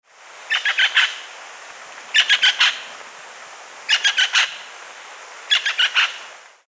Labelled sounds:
Scaly-headed Parrot (Pionus maximiliani)
- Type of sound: call
- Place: PN Chaco, Chaco, Argentina